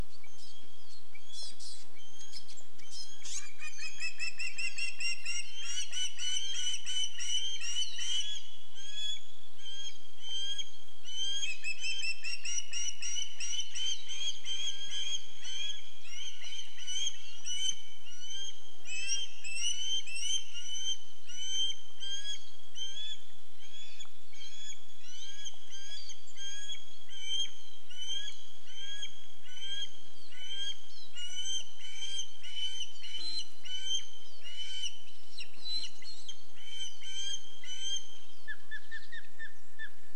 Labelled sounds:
Western Osprey (Pandion haliaetus)
- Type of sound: call
- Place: Great Britain (near Bellanoch), Argyll and Bute Council, Scotland, United Kingdom
- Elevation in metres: 50
- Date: 2021-08-19 18:30